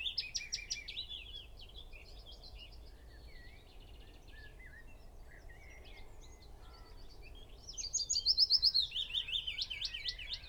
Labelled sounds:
Willow Warbler (Phylloscopus trochilus)
- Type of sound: song